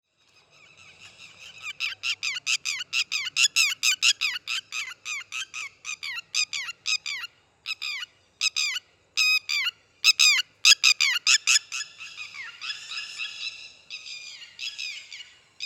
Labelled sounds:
Red-wattled Lapwing (Vanellus indicus)